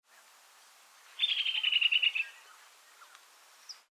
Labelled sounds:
Spectacled Weaver (Ploceus ocularis)
- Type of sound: call
- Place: Mweya, Queen Elizabeth National Park, Kasese, Western Region, Uganda
- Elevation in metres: 950
- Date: 2015-03-03 13:23